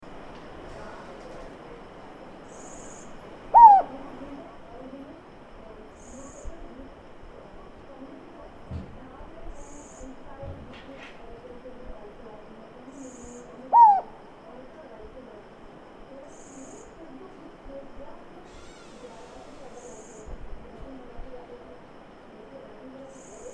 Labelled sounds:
Collared Scops Owl (Otus lettia)
- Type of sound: call, song
- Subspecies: lettia
- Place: Maithana Bus Stand (near Chapdyun), Chamoli, Uttarakhand, India
- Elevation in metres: 950
- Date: 2015-02-22 21:30